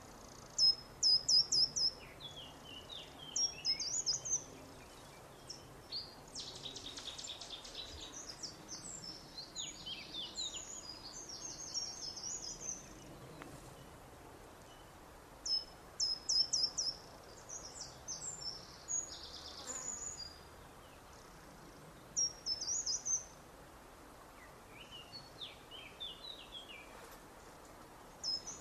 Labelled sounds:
Short-toed Treecreeper (Certhia brachydactyla)